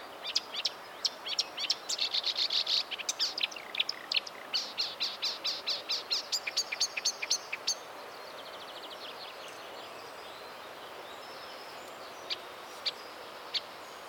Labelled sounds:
Marsh Warbler (Acrocephalus palustris)
- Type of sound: song